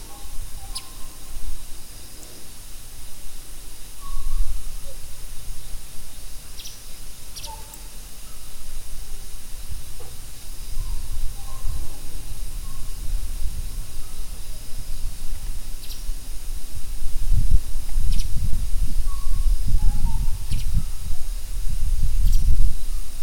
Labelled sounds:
Streaked Spiderhunter (Arachnothera magna)
- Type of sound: call